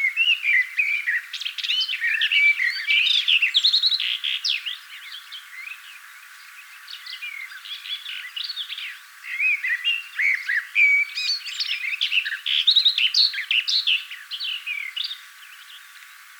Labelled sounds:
Barred Warbler (Curruca nisoria)